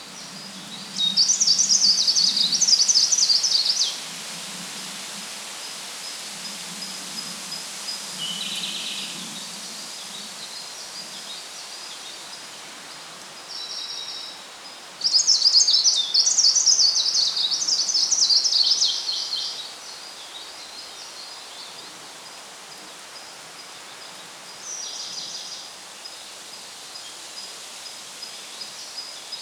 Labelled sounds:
Two-barred Warbler (Phylloscopus plumbeitarsus)
- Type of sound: song